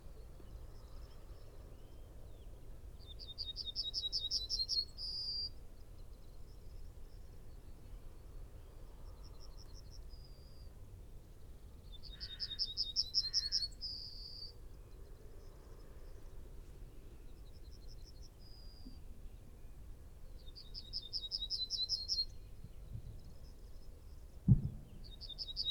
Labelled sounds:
Yellowhammer (Emberiza citrinella)
- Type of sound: song
- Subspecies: citrinella
- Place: Ryedale District (near West Lutton), North Yorkshire, England, United Kingdom
- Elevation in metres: 100
- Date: 2018-03-11 07:43